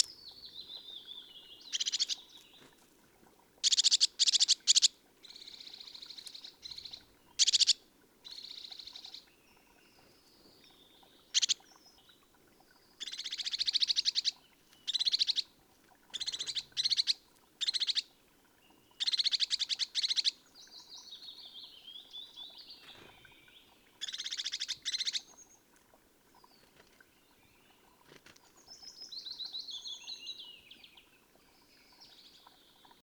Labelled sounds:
European Crested Tit (Lophophanes cristatus)
- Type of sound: alarm call